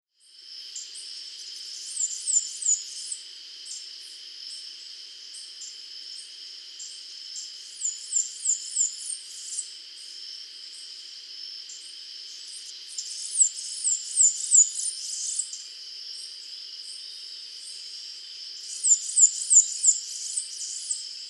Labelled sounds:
Bananaquit (Coereba flaveola)
- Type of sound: song
- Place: area around Kiri lodge near Tapantí NP, Cartago, Costa Rica
- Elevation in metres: 1200
- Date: 2010-03-15 17:30